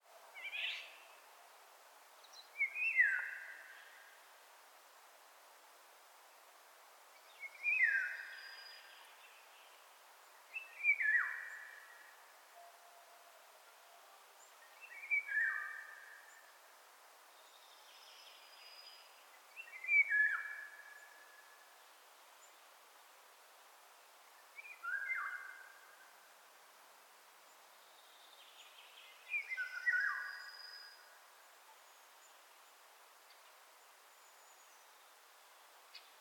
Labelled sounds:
Eurasian Golden Oriole (Oriolus oriolus)
- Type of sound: call, song
- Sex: female, male
- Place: Noteć Forest, Greater Poland Voivodeship, Poland
- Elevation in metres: 70
- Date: 2022-06-15 17:30